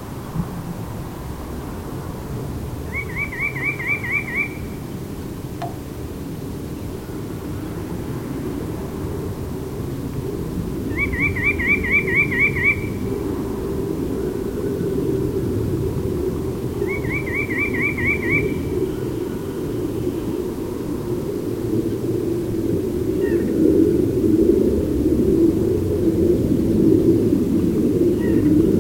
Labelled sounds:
White-breasted Nuthatch (Sitta carolinensis)
- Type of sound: song